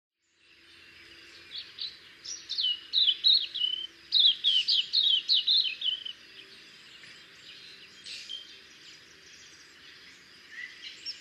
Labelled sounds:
Cape White-eye (Zosterops virens)